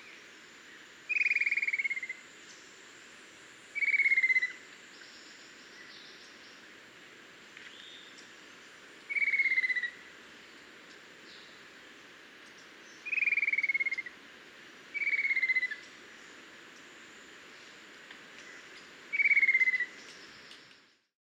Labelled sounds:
Spot-crowned Antvireo (Dysithamnus puncticeps)